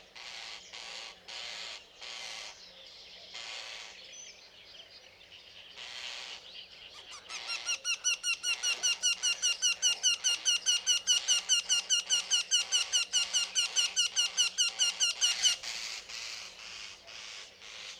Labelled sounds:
Eurasian Wryneck (Jynx torquilla)
- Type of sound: song